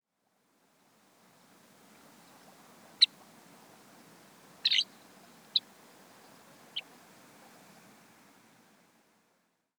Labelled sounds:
Broad-billed Sandpiper (Calidris falcinellus)
- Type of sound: flight call
- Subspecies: sibirica
- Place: Jiuduansha Wetland National Nature Reserve, Shanghai, China
- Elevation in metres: 0
- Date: 2023-09-08 13:07